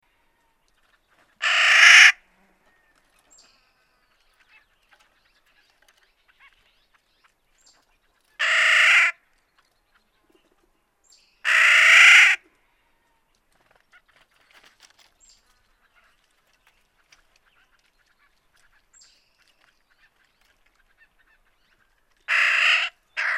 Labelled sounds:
Clark's Nutcracker (Nucifraga columbiana)
- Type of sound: call
- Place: Black Mountain, Conejos Co., Colorado, United States
- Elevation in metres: 3250
- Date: 2012-06-30 07:30
- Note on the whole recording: natural vocalization from a bird that was part of a group of 15-20, feeding on seeding Bristlecone pines. These calls from the same bird as XC105318, from extremely close range as it was perched in the middle of a large Bristlecone pine